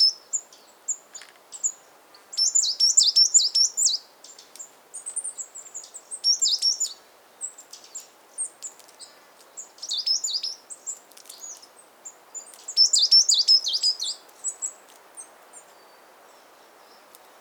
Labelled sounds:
Coal Tit (Periparus ater)